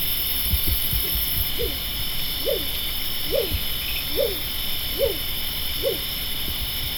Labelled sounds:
Mottled Owl (Strix virgata)
- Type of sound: song
- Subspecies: virgata
- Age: adult
- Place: Bituima, Cundinamarca, Colombia
- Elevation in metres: 1300
- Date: 2020-11-16 19:30